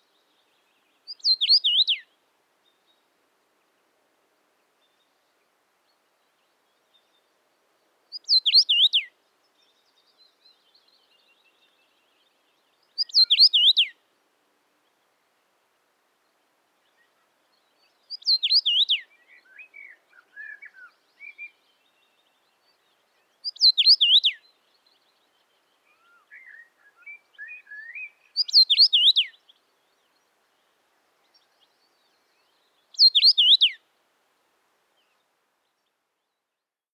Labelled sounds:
Common Rosefinch (Carpodacus erythrinus)
- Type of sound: song